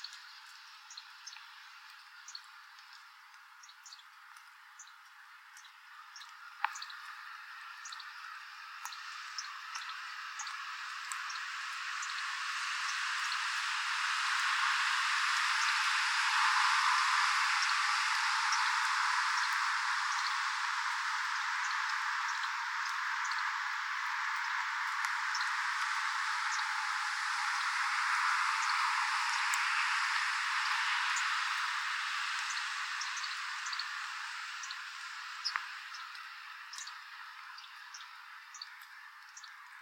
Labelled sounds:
Yellowhammer (Emberiza citrinella)